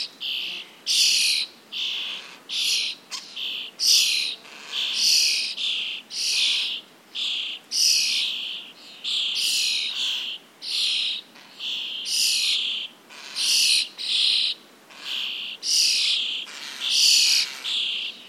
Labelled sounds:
Spotless Starling (Sturnus unicolor)
- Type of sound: begging call